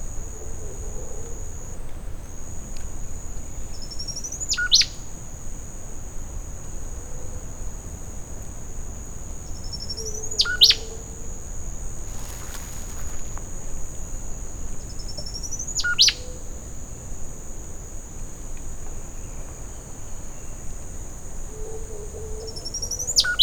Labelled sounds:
Bay Wren (Cantorchilus nigricapillus)
- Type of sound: song